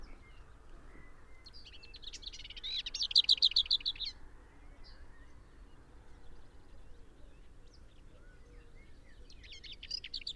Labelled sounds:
Lesser Whitethroat (Curruca curruca)
- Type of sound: call, song
- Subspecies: curruca
- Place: Ryedale District (near Helperthorpe), North Yorkshire, England, United Kingdom
- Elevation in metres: 80
- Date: 2020-05-01 06:35